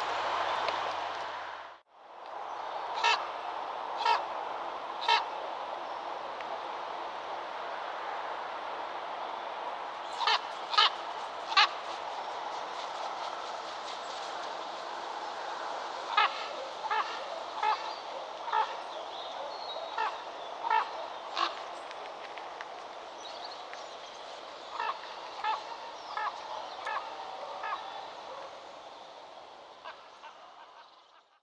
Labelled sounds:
Northern Raven (Corvus corax)
- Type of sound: call